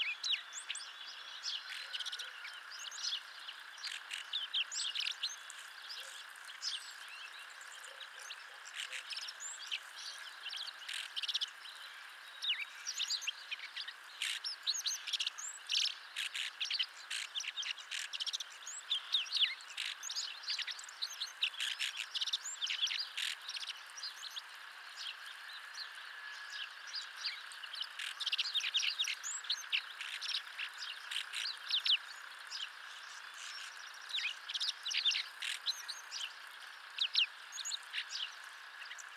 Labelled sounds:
Lark Sparrow (Chondestes grammacus)
- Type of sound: subsong